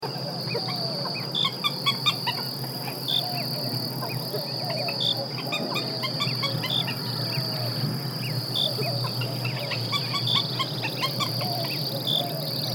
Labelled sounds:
Common Gallinule (Gallinula galeata)
- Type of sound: call
- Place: Laguna Cartagena WR, Lajas, Puerto Rico
- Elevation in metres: 10
- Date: 2014-03-10 08:00
- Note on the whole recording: Bird paddling through marsh near dyke, bickering with neighbors. Signal amplified ~10dB. Habitat is wetland reserve amid dry tropical forest/agricultural area